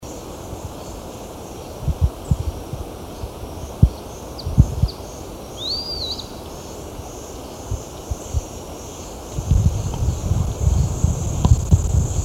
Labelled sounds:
Double-toothed Kite (Harpagus bidentatus)
- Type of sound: display flight
- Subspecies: bidentatus
- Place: Morona-Santiago: w-slope Cord. de Cutucú, Ecuador
- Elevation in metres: 1265
- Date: 2002-08-25 09:10